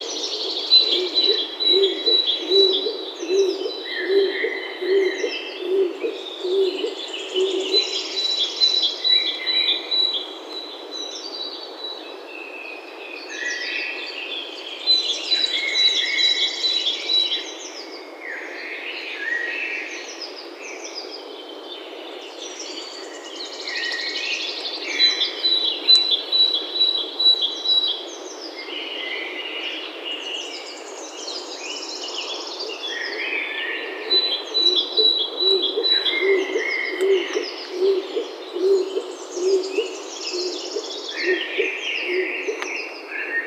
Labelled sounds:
Stock Dove (Columba oenas)
- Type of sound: song
- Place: Riesewohld, Dithmarschen, Schleswig-Holstein, Germany
- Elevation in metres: 50
- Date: 2011-05-15
- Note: in mixed forest with old beeches